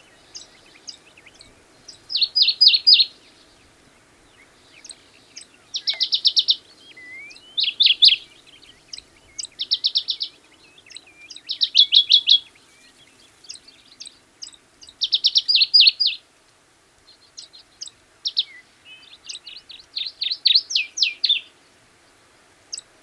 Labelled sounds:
Dusky Warbler (Phylloscopus fuscatus)
- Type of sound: song